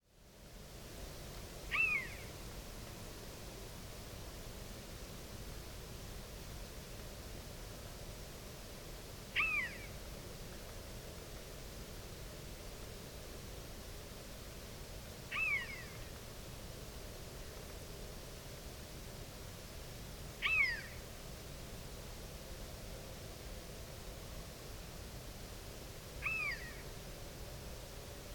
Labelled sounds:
Eurasian Jay (Garrulus glandarius)
- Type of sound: imitation
- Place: Degersjön, Umeå Municipality, Västerbottens län, Sweden
- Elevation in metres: 50
- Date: 2024-03-07 11:00